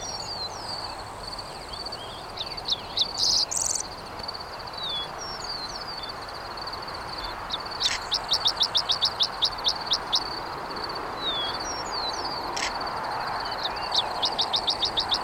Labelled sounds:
Dickcissel (Spiza americana)
- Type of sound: song